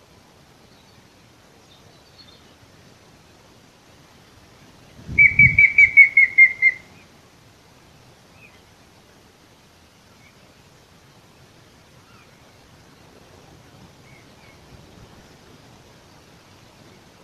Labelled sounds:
Grey-headed Woodpecker (Picus canus)
- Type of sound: song